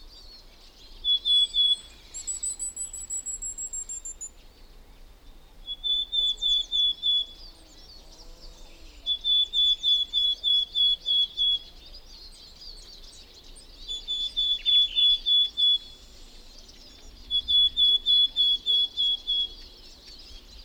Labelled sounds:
Willow Tit (Poecile montanus)
- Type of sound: song